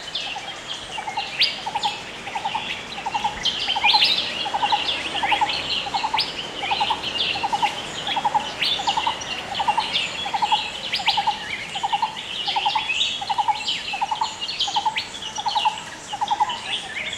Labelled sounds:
Green-eared Barbet (Psilopogon faiostrictus)
- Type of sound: song
- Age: adult
- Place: THL. Petchaburi, Kaeng Krachan NP., Baan Krang Campsite., Thailand
- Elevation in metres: 320
- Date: 2023-02-08 13:24